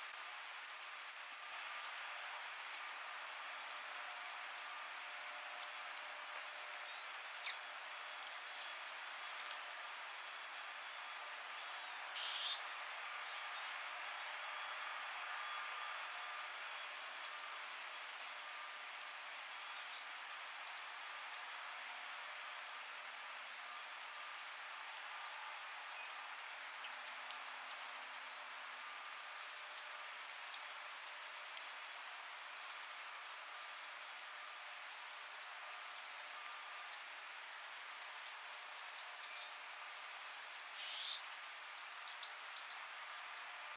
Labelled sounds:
White-banded Tyrannulet (Mecocerculus stictopterus)
- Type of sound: call